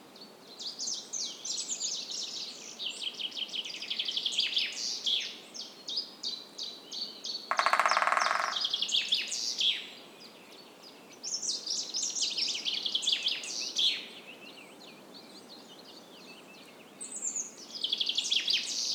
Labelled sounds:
Great Spotted Woodpecker (Dendrocopos major)
- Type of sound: drumming